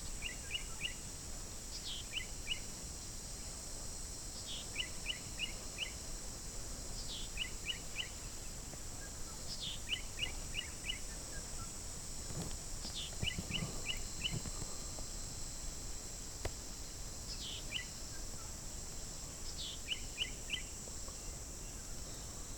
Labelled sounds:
Golden-headed Cisticola (Cisticola exilis)
- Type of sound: call